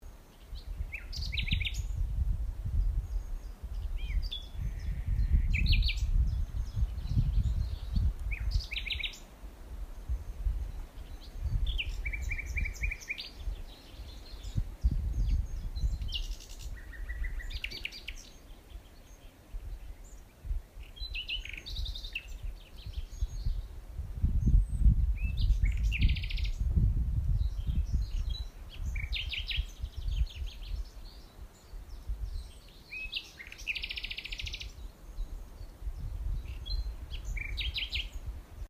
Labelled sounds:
Common Nightingale (Luscinia megarhynchos)
- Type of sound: song
- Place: Saint-Michel-en-Brenne, Indre, Centre-Val de Loire, France
- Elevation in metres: 90
- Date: 2017-04-18 15:30
- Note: Singing from tree/bush foliage in lakeland area, did not show